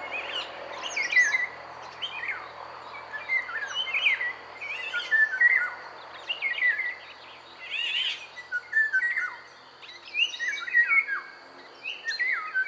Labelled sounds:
Eurasian Golden Oriole (Oriolus oriolus)